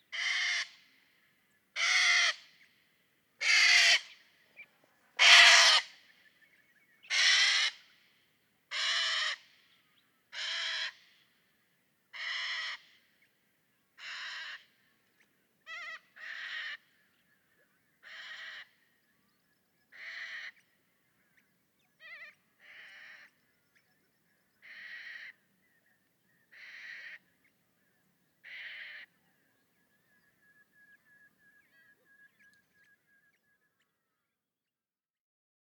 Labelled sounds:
Little Corella (Cacatua sanguinea)
- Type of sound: call